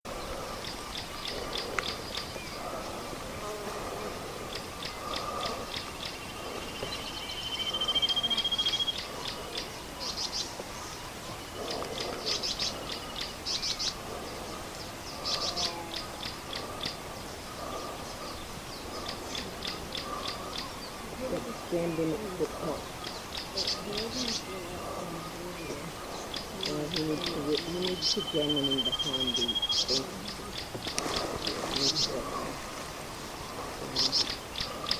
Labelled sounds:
Green-backed Camaroptera (Camaroptera brachyura)
- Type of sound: alarm call, call
- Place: Mweya, Queen Elizabeth National Park, Kasese, Western Region, Uganda
- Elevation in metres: 950
- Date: 2018-05-21 15:00